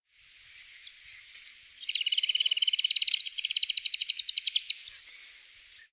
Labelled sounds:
Buff-breasted Earthcreeper (Upucerthia validirostris)
- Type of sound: song
- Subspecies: jelskii
- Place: Junin Lake, Junín, Peru
- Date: 2008-08-01 07:15
- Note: ID certainty 95%. (Archiv. tape 535 side A track 41 seq. A)